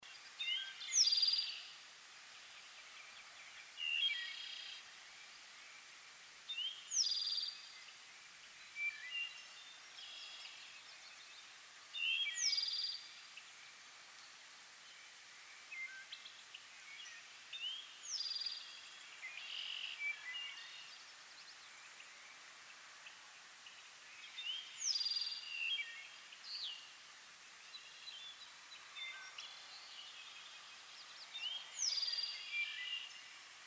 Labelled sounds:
Wood Thrush (Hylocichla mustelina)
- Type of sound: song
- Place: Stony Creek Metropark, Macomb County, Michigan, United States
- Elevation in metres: 240
- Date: 2016-05-07 19:00